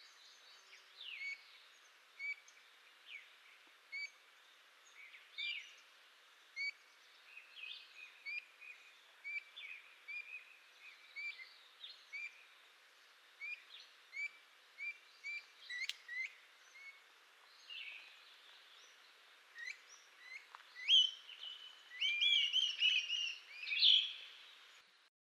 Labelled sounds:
Dusky-capped Flycatcher (Myiarchus tuberculifer)
- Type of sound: call